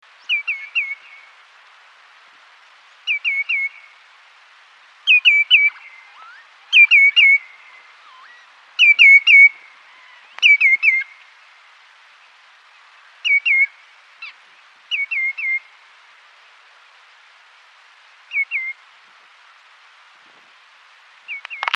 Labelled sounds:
Common Greenshank (Tringa nebularia)
- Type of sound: flight call
- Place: Saltfjärden, Kirkkonummi, Uusimaa, Finland
- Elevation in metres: 10
- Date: 2015-04-25 15:00